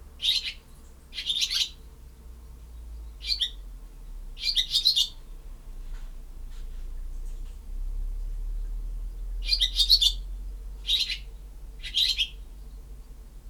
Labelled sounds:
Barn Swallow (Hirundo rustica)
- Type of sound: call